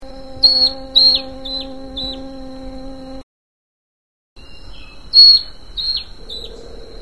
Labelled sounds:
Rufous Casiornis (Casiornis rufus)
- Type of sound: song
- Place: Bolivia Guus Knijnenburg's Farm, Santa Cruz, Bolivia
- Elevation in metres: 275
- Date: 1994-02-18 6:55